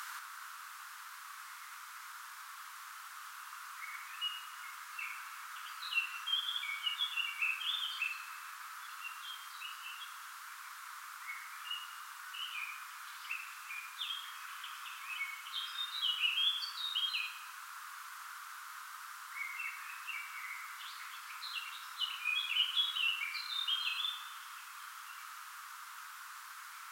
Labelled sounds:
Eurasian Blackcap (Sylvia atricapilla)
- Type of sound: song
- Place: Augsburg, Hugenotten Weg -7brusta.nihol, Germany
- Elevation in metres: 500
- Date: 2016-07-19 07:30
- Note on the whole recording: in mixed forest -- sound was trapped -{habi IV}